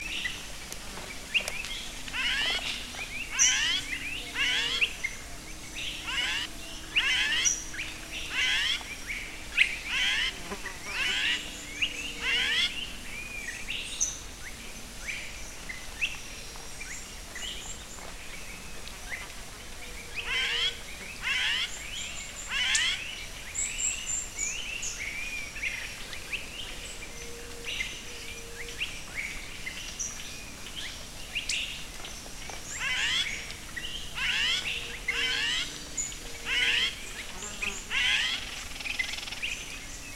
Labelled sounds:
Mexican Cacique (Cassiculus melanicterus)
- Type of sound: call
- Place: Playa de Oro Road, Colima, Mexico
- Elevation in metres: 0
- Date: 2002-03-28 07:00
- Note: ID certainty 100%. (Archiv. tape 143 side A track 26 seq. A)